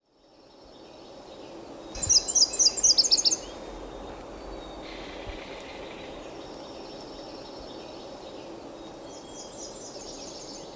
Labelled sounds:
Nashville Warbler (Leiothlypis ruficapilla)
- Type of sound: song
- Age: adult
- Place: Boy Scout Rd, Franklin Co, Maine, United States
- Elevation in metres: 460
- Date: 2017-06-10 6:12